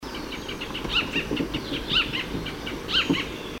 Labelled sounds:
Crested Treeswift (Hemiprocne coronata)
- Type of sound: call
- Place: jim corbett national park, India
- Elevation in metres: 600
- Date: 2012-05-22